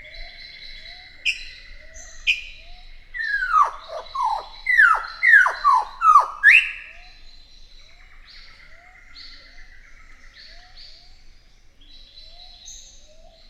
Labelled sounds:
Albert's Lyrebird (Menura alberti)
- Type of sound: song